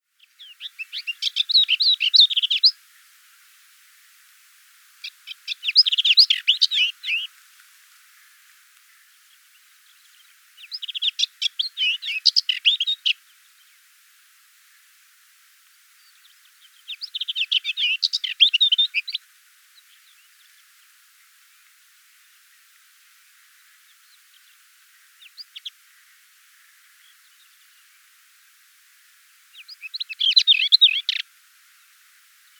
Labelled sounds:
Lesser Whitethroat (Curruca curruca)
- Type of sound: song
- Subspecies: halimodendri
- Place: Sugaty valley, Uygur District, Almaty Province, Kazakhstan
- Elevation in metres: 950
- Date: 2017-05-10 09:00
- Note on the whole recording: Although filtered, some wind noise remains